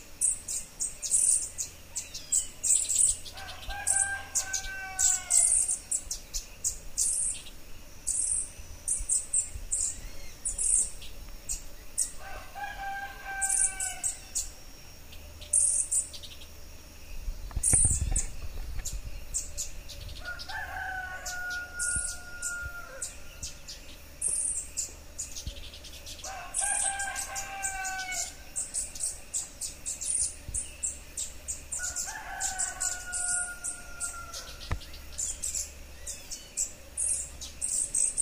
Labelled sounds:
Buzzing Flowerpecker (Dicaeum hypoleucum)
- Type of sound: call